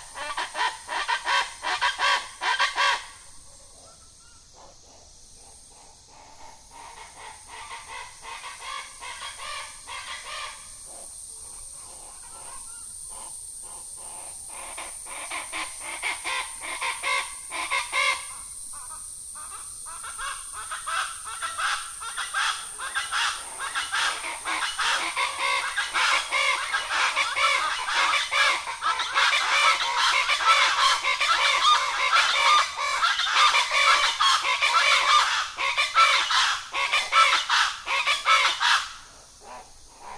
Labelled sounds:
Chestnut-winged Chachalaca (Ortalis garrula)